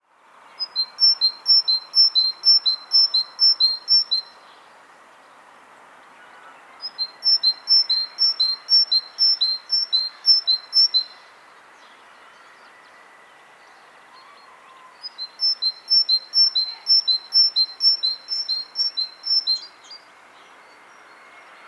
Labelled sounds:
Great Tit (Parus major)
- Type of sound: song
- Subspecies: major
- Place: Cordes-sur-Ciel, Tarn, Occitanie, France
- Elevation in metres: 220
- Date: 2017-02-21 08:15